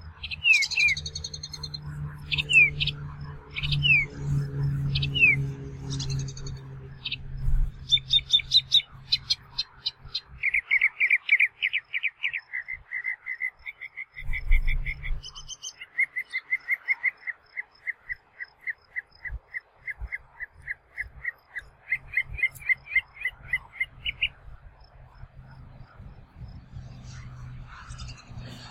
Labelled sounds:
Northern Mockingbird (Mimus polyglottos)
- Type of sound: song